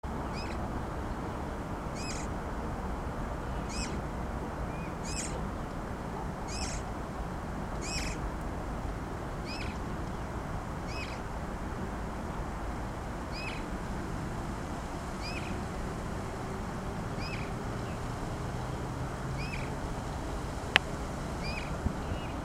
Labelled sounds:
Eurasian Bullfinch (Pyrrhula pyrrhula)
- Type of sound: begging call
- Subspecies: pyrrhula
- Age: juvenile
- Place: Botanicheskiy sad (near Cheboksary), Gorod Cheboksary, Chuvashia Republic, Russian Federation
- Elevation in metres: 180
- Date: 2019-06-26 08:00